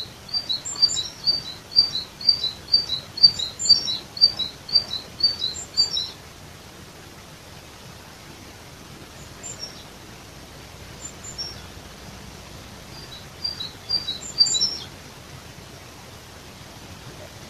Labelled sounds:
Great Tit (Parus major)
- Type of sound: song